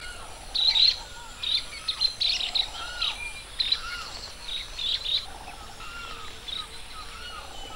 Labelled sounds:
Least Sandpiper (Calidris minutilla)
- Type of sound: call
- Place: Finca Vuelta Larga, Sucre, Venezuela
- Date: 2003-07-29 08:00
- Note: ID certainty 100%. (Archiv. tape 173 side A track 44 seq. A)